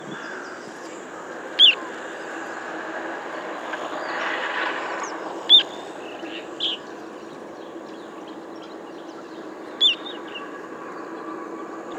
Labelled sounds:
Little Ringed Plover (Charadrius dubius)
- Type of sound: call
- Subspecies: jerdoni
- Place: Hong Kong, Lok Ma Chau, New Territories, China
- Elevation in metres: 0
- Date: 2020-01-20 09:30
- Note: In flight after being flushed on wet agricultural fields